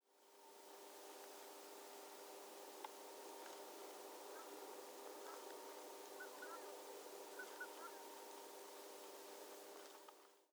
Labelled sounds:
Greater White-fronted Goose (Anser albifrons)
- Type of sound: nocturnal flight call
- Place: Stepnoy, Sozak, South Kazakhstan Province, Kazakhstan
- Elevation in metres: 260
- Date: 2022-04-02 23:30